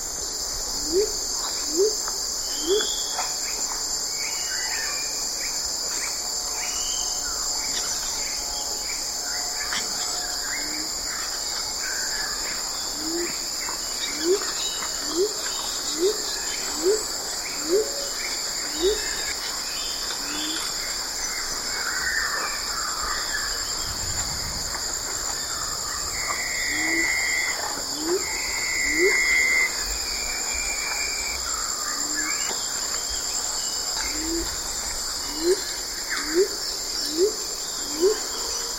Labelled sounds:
Superb Fruit Dove (Ptilinopus superbus)
- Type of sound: song
- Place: Buli Road, East Halmahera, North Maluku, Indonesia
- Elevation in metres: 550
- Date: 2014-09-20 09:00